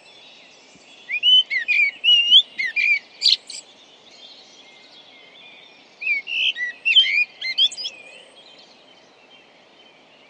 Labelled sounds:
Common Blackbird (Turdus merula)
- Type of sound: song